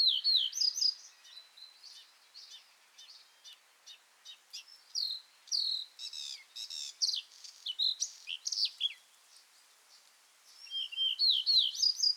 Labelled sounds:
Bluethroat (Luscinia svecica)
- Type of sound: song